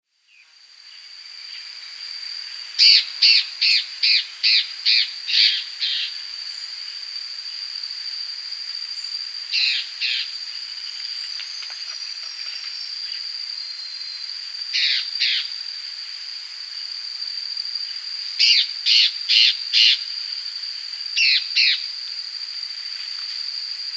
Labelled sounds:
Bertoni's Antbird (Drymophila rubricollis)
- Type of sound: call
- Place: PN Iguazu-Yacui, Misiones, Argentina
- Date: 1997-06-24